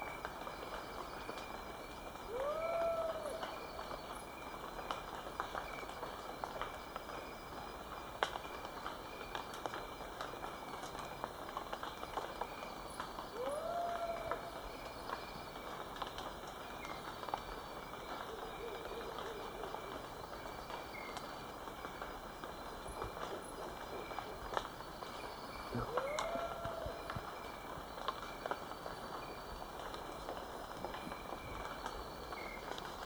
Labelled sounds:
Black-banded Owl (Strix huhula)
- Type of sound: call